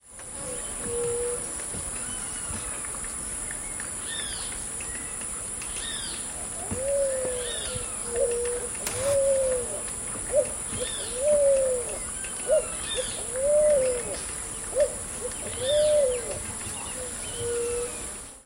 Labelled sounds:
Pale-vented Pigeon (Patagioenas cayennensis)
- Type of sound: song
- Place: Llanos - Hato El Frio, Venezuela
- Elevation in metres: 90
- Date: 2010-12-12 00:00